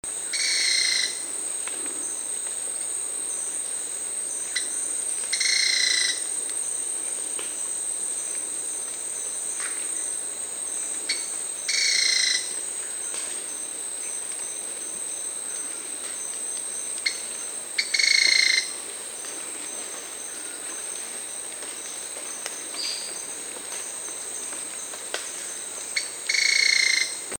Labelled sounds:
Helmeted Pygmy Tyrant (Lophotriccus galeatus)
- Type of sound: call, song
- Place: Cristalino Jungle Lodge, MT, Brazil
- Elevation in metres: 260
- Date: 2003-04-05 12:21
- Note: terra firme forest - different individual from those recorded in individual as recorded in XC97585, XC284961 and XC97666